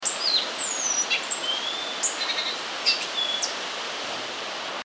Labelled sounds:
Martinique Oriole (Icterus bonana)
- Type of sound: song
- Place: Fonds-Saint-Denis, Saint-Pierre, France
- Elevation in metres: 500
- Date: 2008-04-15 10:00